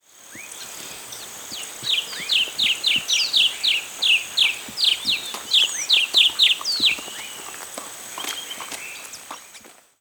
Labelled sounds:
Grey-breasted Martin (Progne chalybea)
- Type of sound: song
- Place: Roura, Beauséjour, French Guiana
- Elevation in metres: 110
- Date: 2020-05-07 17:00